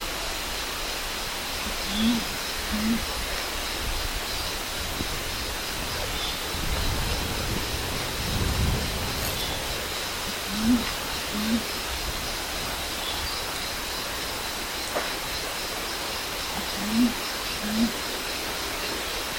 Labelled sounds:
Mountain Imperial Pigeon (Ducula badia)
- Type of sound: call
- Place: Fraser's Hill, Pahang, Malaysia
- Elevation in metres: 1200
- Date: 2014-07-27 16:30